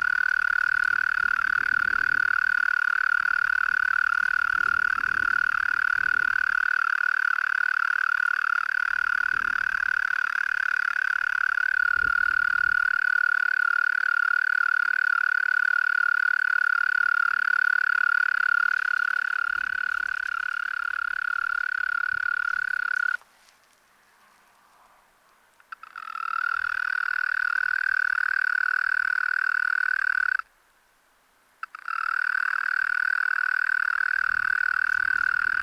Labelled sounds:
European mole cricket (Gryllotalpa gryllotalpa)
- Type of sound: song